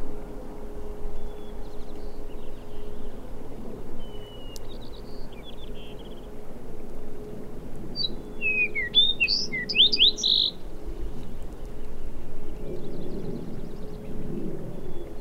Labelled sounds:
Slate-colored Fox Sparrow (Passerella schistacea)
- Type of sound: song